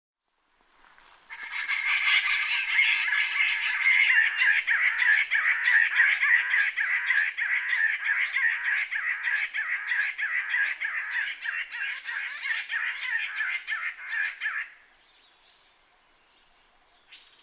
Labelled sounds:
Blackcap Babbler (Turdoides reinwardtii)
- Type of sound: song
- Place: Mole National Park, Ghana
- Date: 2022-03-16 08:00